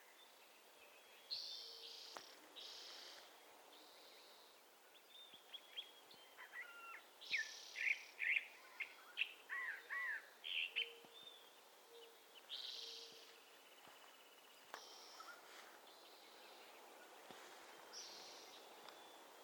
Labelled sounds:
California Thrasher (Toxostoma redivivum)
- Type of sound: song